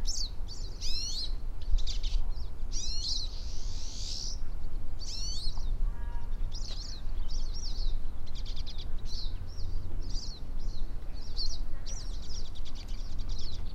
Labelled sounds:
Pine Siskin (Spinus pinus)